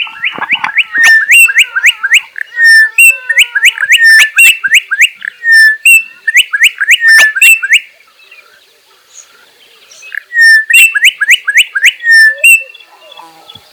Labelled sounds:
Bokmakierie (Telophorus zeylonus)
- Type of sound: call
- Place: Klerksdorp, Southern DC, North West, South Africa
- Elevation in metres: 1400
- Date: 2019-02-16 06:00
- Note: Two birds singing in duet